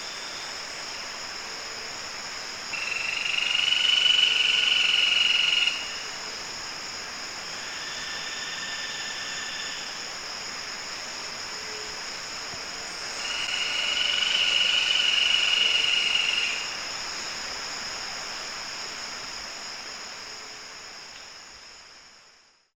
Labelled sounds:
Golden-olive Woodpecker (Colaptes rubiginosus)
- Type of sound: trill